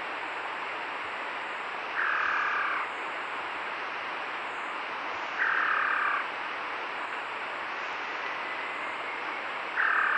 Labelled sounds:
Black-throated Trogon (Trogon rufus)